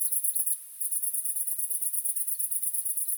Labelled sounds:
Common Pipistrelle (Pipistrellus pipistrellus)
- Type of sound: isolation call
- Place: Gemeinde Schlins (near Schlins), Feldkirch, Vorarlberg, Austria
- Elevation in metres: 500
- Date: 2021-07-10 21:00